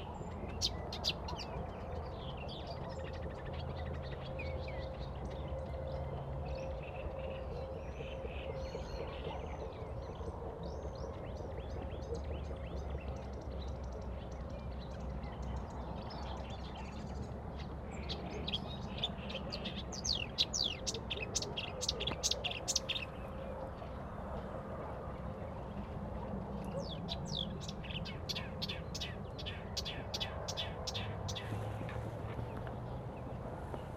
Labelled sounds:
Marsh Warbler (Acrocephalus palustris)